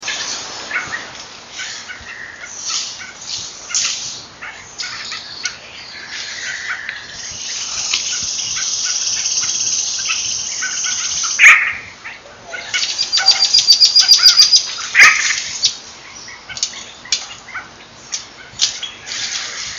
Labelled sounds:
Snowy-throated Babbler (Stachyris oglei)
- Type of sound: alarm call, call
- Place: Namdapha, India
- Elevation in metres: 3200
- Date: 2003-01-15 10:30
- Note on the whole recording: In bamboo